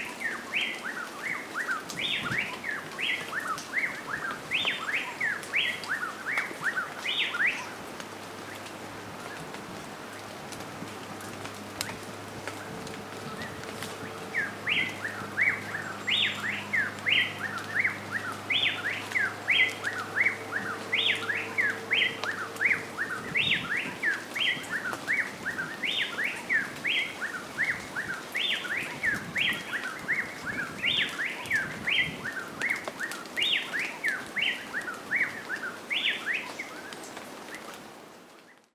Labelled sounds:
Plain-tailed Wren (Pheugopedius euophrys)
- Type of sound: song